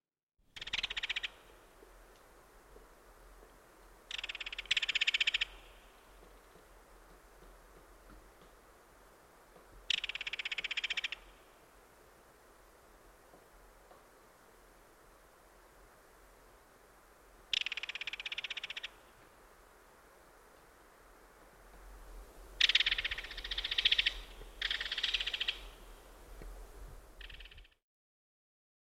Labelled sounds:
Belted Kingfisher (Megaceryle alcyon)
- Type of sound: call
- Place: Orcas Island (near Eastsound), San Juan County, Washington, United States
- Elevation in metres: 40
- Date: 1984-03-18 09:00